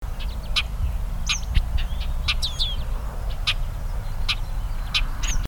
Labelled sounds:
Bobolink (Dolichonyx oryzivorus)
- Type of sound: call
- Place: Michigan, Port Huron SGA, United States
- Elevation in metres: 250
- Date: 2008-06-19
- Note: Male, two call types